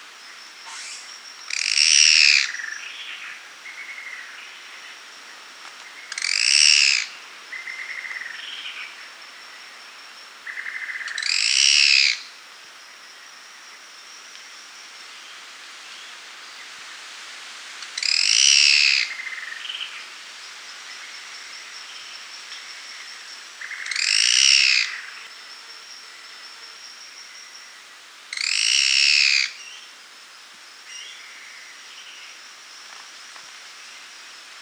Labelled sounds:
Snethlage's Tody-Tyrant (Hemitriccus minor)